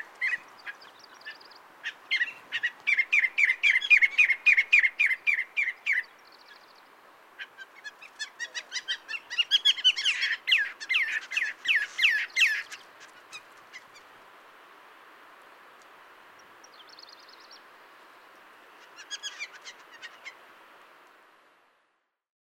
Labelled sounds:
Tibetan Babax (Pterorhinus koslowi)